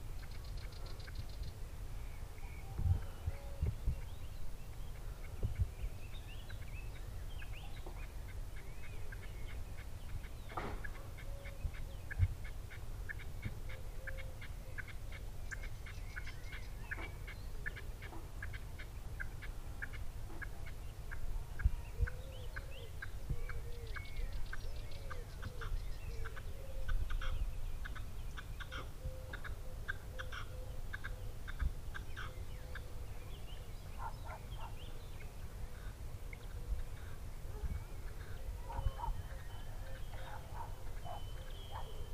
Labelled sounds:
Red-legged Partridge (Alectoris rufa)
- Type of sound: song